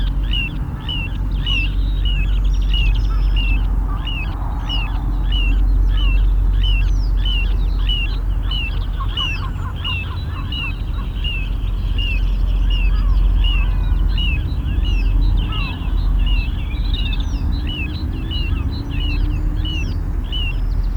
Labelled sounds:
Little Ringed Plover (Charadrius dubius)
- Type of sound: call, flight call
- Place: Houghton Regis, Central Bedfordshire, England, United Kingdom
- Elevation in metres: 120
- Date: 2000-03-20
- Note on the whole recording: Little ringed plover calls ... not filtered ... parabolic ... downloaded in mono ... back ground noise ... recorded early morning